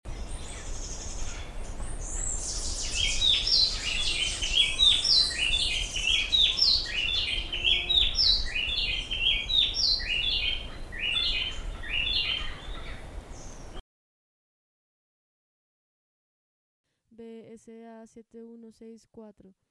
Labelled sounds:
Grey-breasted Wood Wren (Henicorhina leucophrys)
- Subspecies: leucophrys
- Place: PNN Cueva de los Guácharos, Colombia
- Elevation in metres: 1810
- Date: 2001-01-11